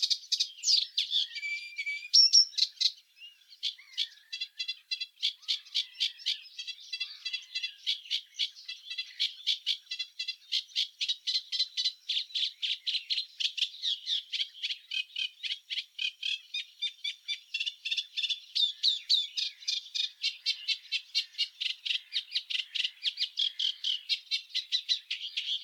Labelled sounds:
Eurasian Reed Warbler (Acrocephalus scirpaceus)
- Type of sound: song